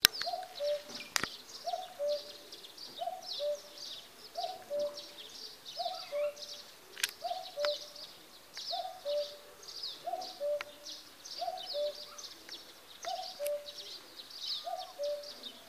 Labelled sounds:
Common Cuckoo (Cuculus canorus)
- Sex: male
- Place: Lobesa, Punakha, Bhutan
- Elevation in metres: 1400
- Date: 2015-05-22 06:00